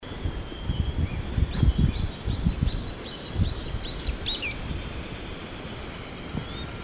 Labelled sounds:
White-collared Swift (Streptoprocne zonaris)
- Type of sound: flight call
- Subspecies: subtropicalis
- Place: Napo: pass of Cord. de los Guacamayos, Ecuador
- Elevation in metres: 2300
- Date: 1991-09-04 6:39